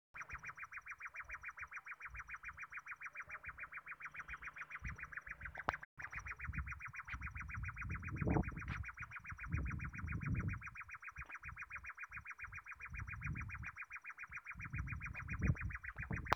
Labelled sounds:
Slender-tailed Nightjar (Caprimulgus clarus)
- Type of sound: song
- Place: kwakilusu, oloitoktok, Kenya
- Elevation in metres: 1400
- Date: 2018-09-13 18:49